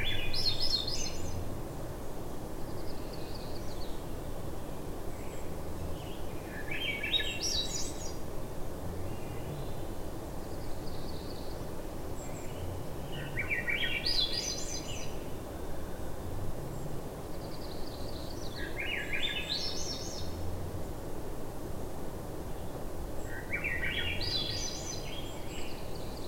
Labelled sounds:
Swainson's Thrush (Catharus ustulatus)
- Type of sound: song